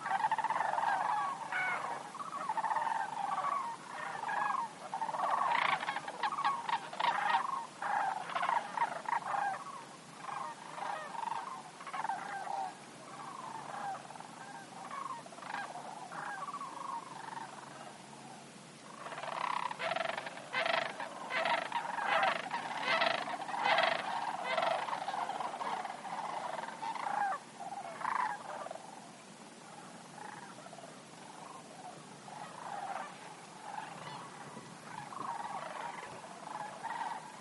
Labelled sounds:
Sandhill Crane (Antigone canadensis)
- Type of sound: call